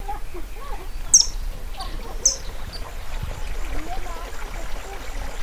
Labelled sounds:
Malagasy Kingfisher (Corythornis vintsioides)
- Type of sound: call
- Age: adult
- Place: Eulophiella, Madagascar
- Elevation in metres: 950
- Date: 2022-09-16 09:55